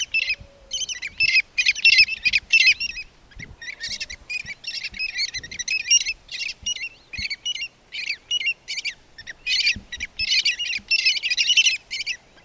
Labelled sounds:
Orange River Francolin (Scleroptila gutturalis)
- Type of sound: call